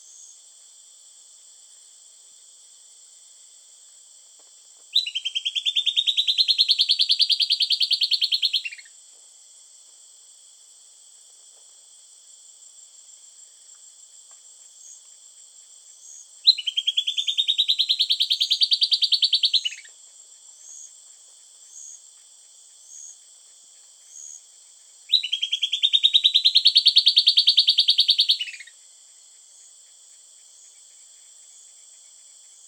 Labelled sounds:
Silvered Antbird (Sclateria naevia)
- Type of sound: song